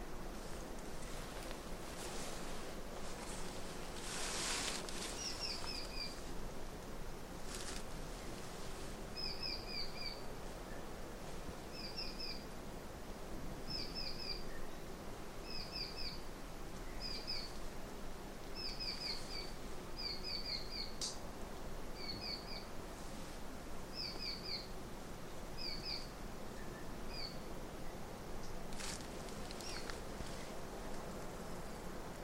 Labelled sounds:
Paramillo Tapaculo (Scytalopus canus)
- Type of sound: song